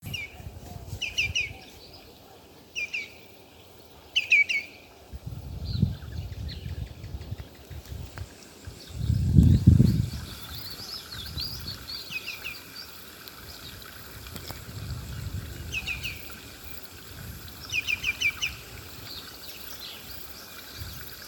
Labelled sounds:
Common Greenshank (Tringa nebularia)
- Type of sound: call
- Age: adult
- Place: Leanyer, City of Darwin, Northern Territory, Australia
- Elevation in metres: 10
- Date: 2021-12-20 08:36